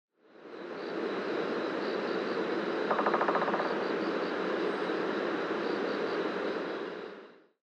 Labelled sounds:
White-backed Woodpecker (Dendrocopos leucotos)
- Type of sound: drum
- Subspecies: owstoni
- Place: Amami forest, south-east part of Amami, Japan
- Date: 2015-05-30 7:00